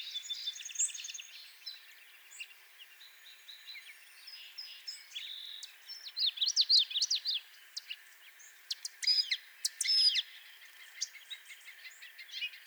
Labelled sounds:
Northern Harrier (Circus hudsonius)
- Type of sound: call